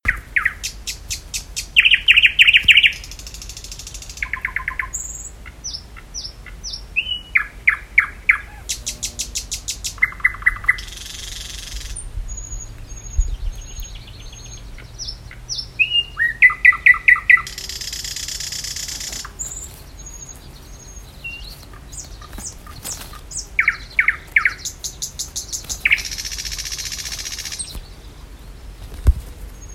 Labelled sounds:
Thrush Nightingale (Luscinia luscinia)
- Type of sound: song
- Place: Tjøme, Vestfold, Norway
- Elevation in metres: 40
- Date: 2019-05-25 09:30